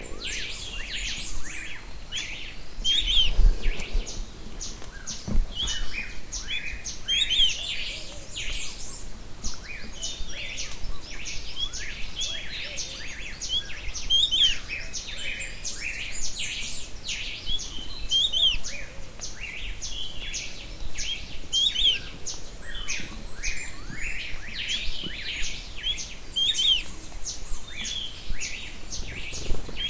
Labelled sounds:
Bolivian Tyrannulet (Zimmerius bolivianus)
- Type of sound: song
- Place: Apa-Apa, La Paz, BO, Bolivia
- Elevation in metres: 2400
- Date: 2005-12-05 06:00
- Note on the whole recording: track T537. Habitat: Cloudforest. Weather: Drizzling. Perch height: 10m. Distance to observer: 20m. Id-ed by: Sight. Sex of main vocalizer: ?. Number vocalizing: 1